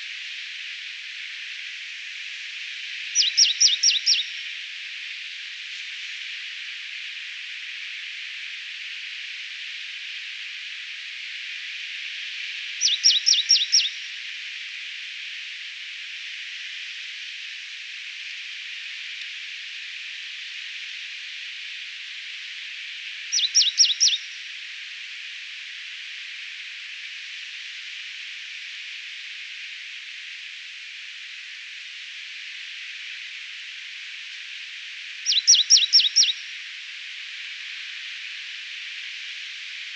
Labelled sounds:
Dusky Warbler (Phylloscopus fuscatus)
- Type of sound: song